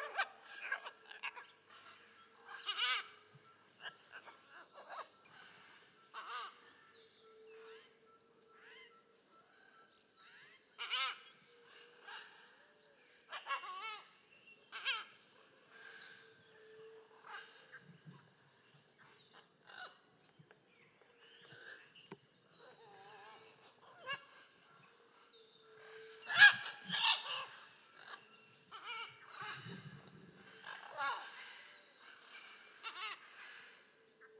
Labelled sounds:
Military Macaw (Ara militaris)
- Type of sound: call